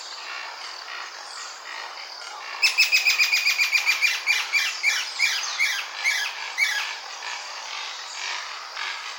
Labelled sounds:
Straight-billed Woodcreeper (Dendroplex picus)
- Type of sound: song
- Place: Costa del Este, near Panama City, Panama
- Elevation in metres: 0
- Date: 2020-05-19 06:45